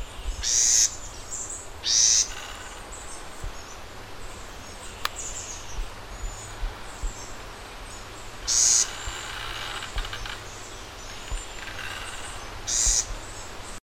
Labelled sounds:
Bewick's Wren (Thryomanes bewickii)
- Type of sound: call